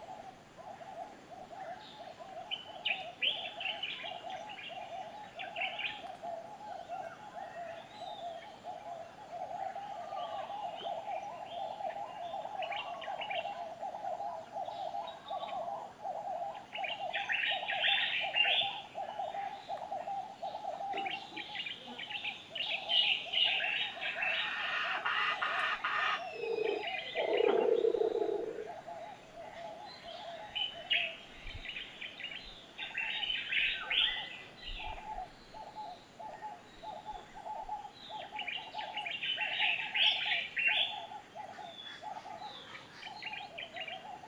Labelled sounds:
White-backed Night Heron (Gorsachius leuconotus)
- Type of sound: song